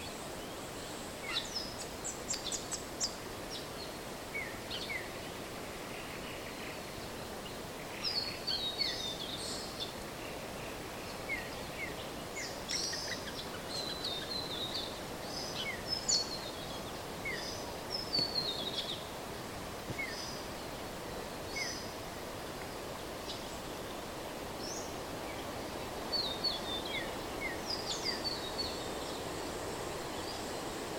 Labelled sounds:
Scarlet Myzomela (Myzomela sanguinolenta)
- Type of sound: call
- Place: Springvale Road, Wondecla, Queensland, Australia
- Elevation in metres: 950
- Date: 2020-05-09 16:30